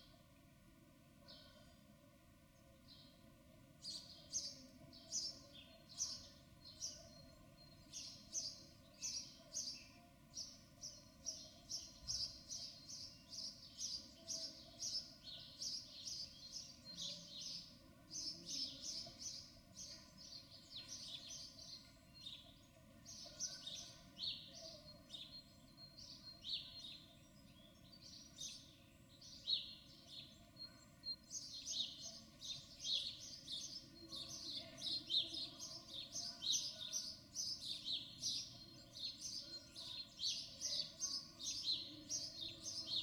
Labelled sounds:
House Sparrow (Passer domesticus)